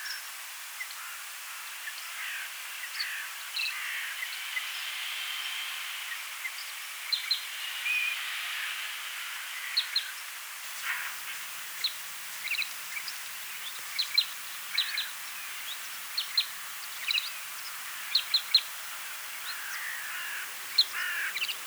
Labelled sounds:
Great Grey Shrike (Lanius excubitor)